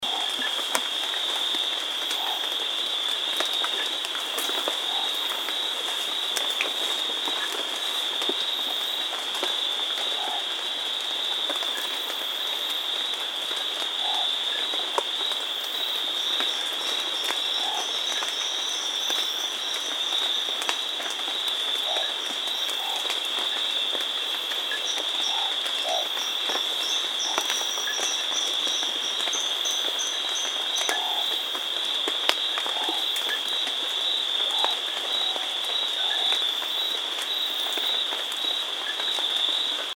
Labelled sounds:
Long-whiskered Owlet (Xenoglaux loweryi)
- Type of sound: song
- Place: Fundo Alto Nieva, San Martin dept, Peru
- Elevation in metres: 1900
- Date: 2014-10-12 06:30
- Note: Song in response to playback from an unseen pair in dripping low-stature cloudforest (canopy 7-10m). The bird with the gruff voice vocalized naturally, but after playback of a cut from 2002, two birds started vocalizing. The higher more tremulous voice could be a begging call?